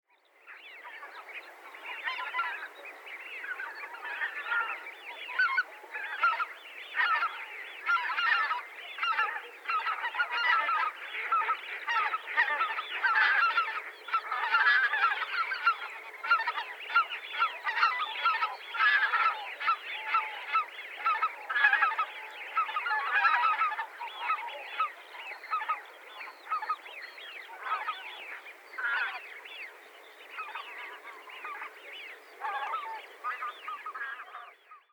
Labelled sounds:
Greater White-fronted Goose (Anser albifrons)
- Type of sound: flight call
- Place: Gmina Szreńsk (near Kobuszyn), mławski, mazowieckie, Poland
- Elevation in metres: 110
- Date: 2014-03-08 06:30